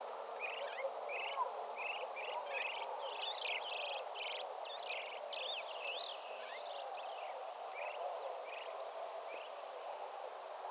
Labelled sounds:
Desert Lark (Ammomanes deserti)
- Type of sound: flight call
- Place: Imiter, Ouarzazate Province, Drâa-Tafilalet, Morocco
- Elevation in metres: 1500
- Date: 2024-03-12 08:00